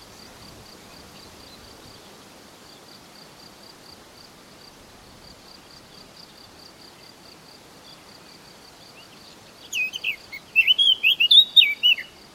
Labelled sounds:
Eurasian Blackcap (Sylvia atricapilla)
- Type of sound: song